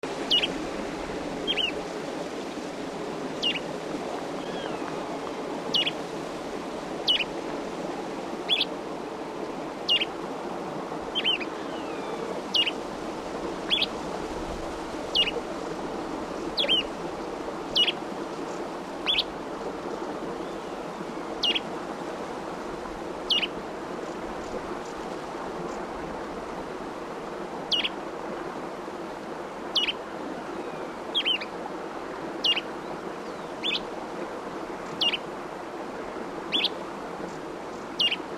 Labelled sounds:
Bran-colored Flycatcher (Myiophobus fasciatus)
- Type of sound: song
- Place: Calilegua NP, Jujuy, Argentina
- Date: 1997-02-10